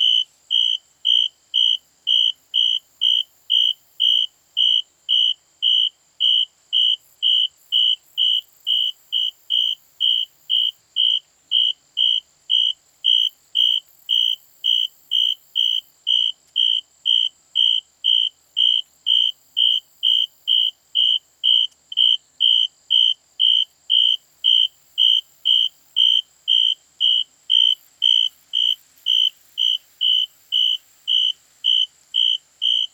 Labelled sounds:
Oecanthus euryelytra
- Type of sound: calling song